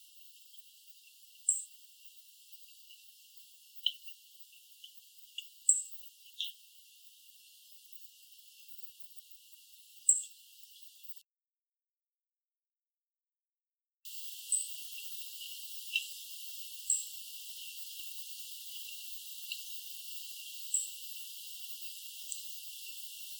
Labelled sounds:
Song Thrush (Turdus philomelos)
- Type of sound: call